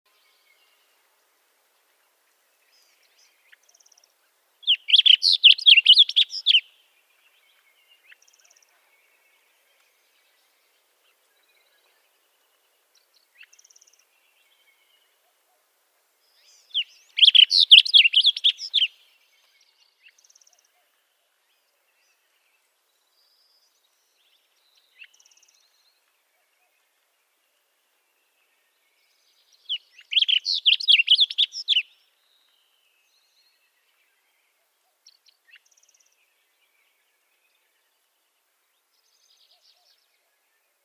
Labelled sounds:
Blue Grosbeak (Passerina caerulea)
- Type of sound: song
- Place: Chisos Basin, Big Bend National Park, Brewster Co., Texas, United States
- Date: 2011-06-18 08:33